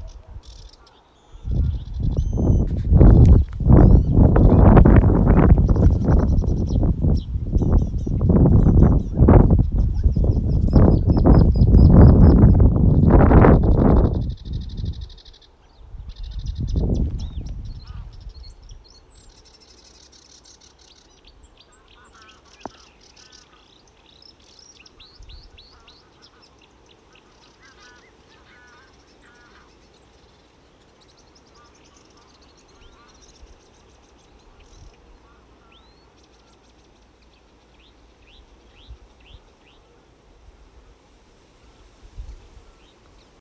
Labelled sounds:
Marsh Warbler (Acrocephalus palustris)
- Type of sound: song